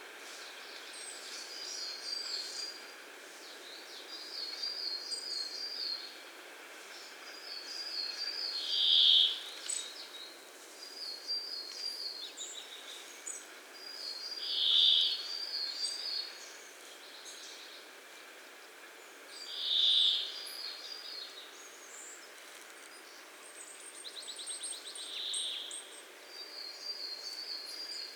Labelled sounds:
Dark-sided Flycatcher (Muscicapa sibirica)